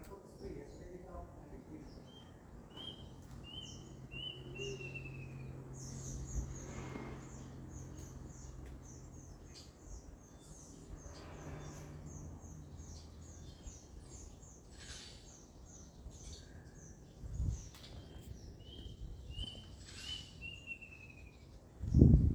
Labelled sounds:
Plaintive Cuckoo (Cacomantis merulinus)
- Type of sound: song
- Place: Praya, Central Lombok Regency, West Nusa Tenggara, Indonesia
- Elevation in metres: 110
- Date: 2024-03-10 06:30